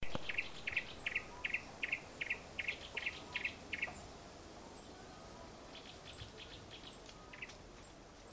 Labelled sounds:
Yellow-breasted Apalis (Apalis flavida)
- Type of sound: song
- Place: Thigiri Forest, Nairobi, Kenya
- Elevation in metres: 1700
- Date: 2013-05-19 12:00